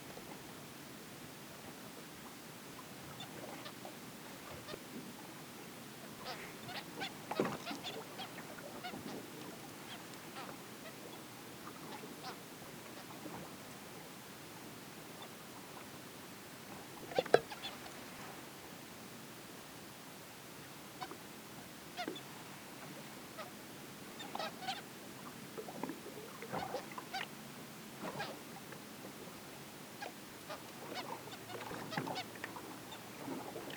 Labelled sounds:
Sabine's Gull (Xema sabini)
- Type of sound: call, contact calls resting at sea
- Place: Bay of Biscay (near Hoëdic), Morbihan, Brittany, France
- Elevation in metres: -30
- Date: 2021-10-08 18:30